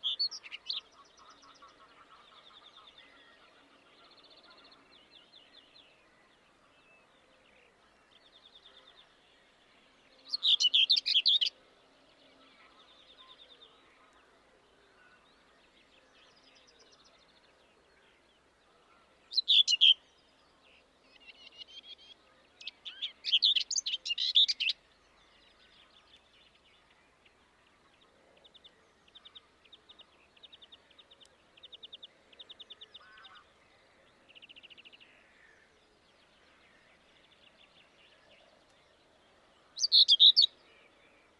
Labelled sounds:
Common Whitethroat (Curruca communis)